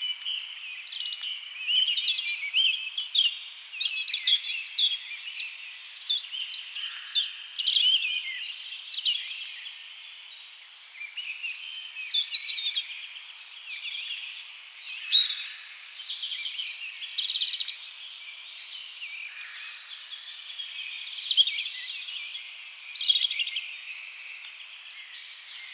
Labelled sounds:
European Robin (Erithacus rubecula)
- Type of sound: song